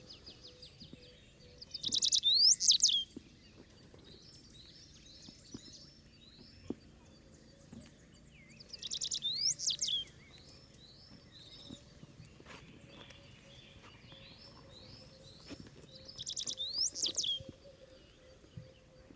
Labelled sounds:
Gosling's Bunting (Emberiza goslingi)
- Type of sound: song
- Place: Jos Jarawa, Jos North, Plateau, Nigeria
- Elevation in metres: 1300
- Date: 2019-09-18 06:51